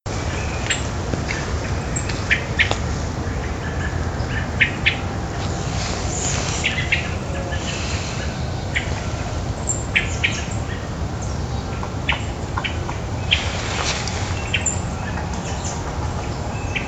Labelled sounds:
Hermit Thrush (Catharus guttatus)
- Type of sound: call
- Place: Chattanooga, Hamilton County, Tennessee, United States
- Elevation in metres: 200
- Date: 2015-12-31 10:00